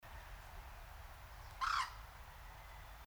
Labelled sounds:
Common Moorhen (Gallinula chloropus)
- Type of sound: call
- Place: Córdoba, Córdoba, Andalucía, Spain
- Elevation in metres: 90
- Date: 2018-01-01